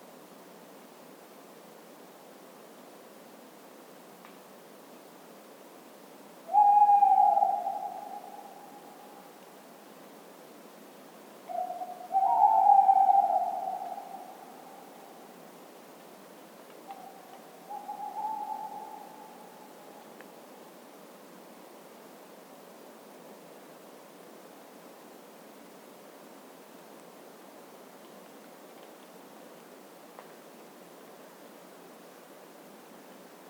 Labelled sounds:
Tawny Owl (Strix aluco)
- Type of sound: song